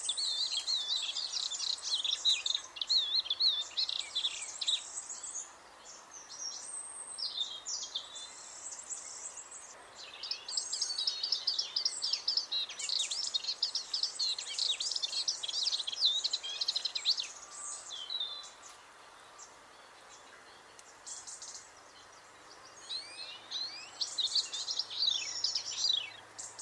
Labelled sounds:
Melodious Warbler (Hippolais polyglotta)